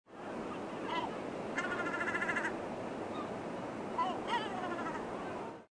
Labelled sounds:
Yellow-legged Gull (Larus michahellis)
- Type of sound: song
- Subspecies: atlantis
- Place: Montaña Clara, Lanzarote, Las Palmas, Canary Islands, Spain
- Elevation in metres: 200
- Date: 2019-12-30 06:00